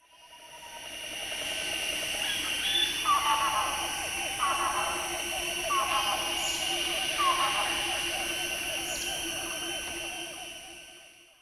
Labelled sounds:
Red-bearded Bee-eater (Nyctyornis amictus)
- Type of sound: song
- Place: Taman Negara, Sungai Relau, Merapoh, Pahang, Malaysia
- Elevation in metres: 180
- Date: 2014-03-07 09:30